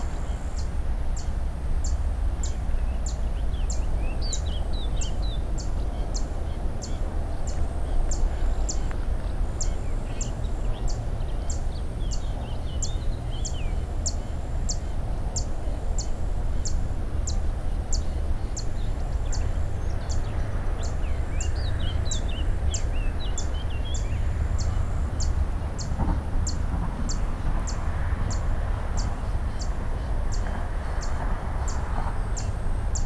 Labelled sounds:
Zitting Cisticola (Cisticola juncidis)
- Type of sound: song